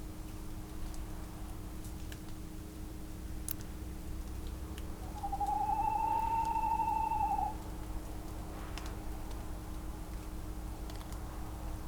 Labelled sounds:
Tawny Owl (Strix aluco)
- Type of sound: call